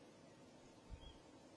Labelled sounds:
Little Ringed Plover (Charadrius dubius)
- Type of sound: flight call
- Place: Lekkerkerk, Nederlek, Zuid-Holland, Netherlands
- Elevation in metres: -2
- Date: 2019-09-03 02:02